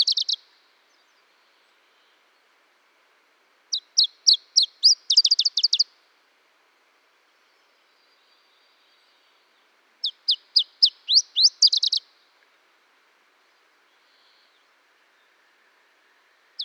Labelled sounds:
Iberian Chiffchaff (Phylloscopus ibericus)
- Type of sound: song